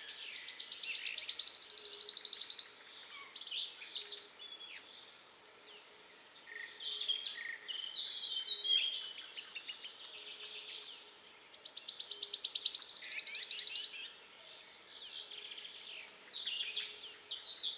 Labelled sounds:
Wood Warbler (Phylloscopus sibilatrix)
- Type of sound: song